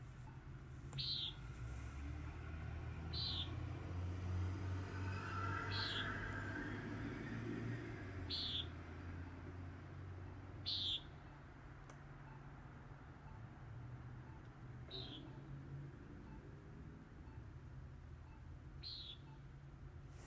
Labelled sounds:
Common Nighthawk (Chordeiles minor)
- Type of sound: call
- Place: Pelee (near Essex), Essex County, Ontario, Canada
- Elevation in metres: 200
- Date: 2020-05-30 22:59